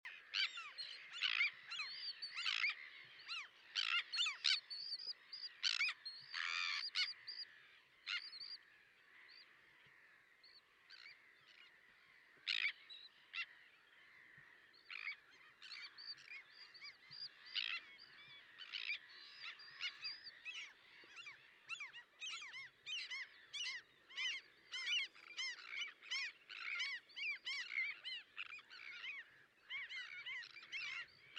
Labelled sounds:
Sandwich Tern (Thalasseus sandvicensis)
- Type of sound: alarm call, begging call, call, flight call
- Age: adult, juvenile
- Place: Great Britain, Highland Council, Scotland, United Kingdom
- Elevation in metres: 40
- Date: 2020-07-07 07:06
- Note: Adult with juvenile begging calls